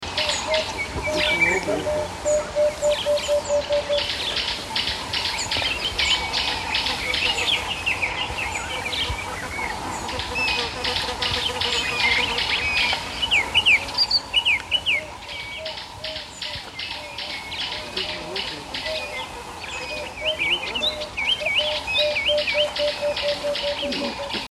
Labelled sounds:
Emerald-spotted Wood Dove (Turtur chalcospilos)
- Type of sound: call
- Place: Pafuri Picnic Area-Kruger, Limpopo, South Africa
- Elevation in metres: 206
- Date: 2003-10-13
- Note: Dove at beginning and end of cut